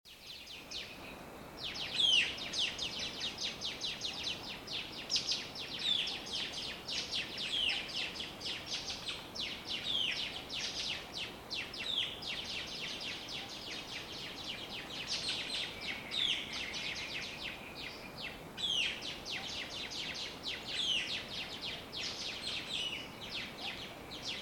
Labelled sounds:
White-capped Tanager (Sericossypha albocristata)
- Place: Vereda Carrizal, Sisavita, Colombia
- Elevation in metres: 2400
- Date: 2002-03-20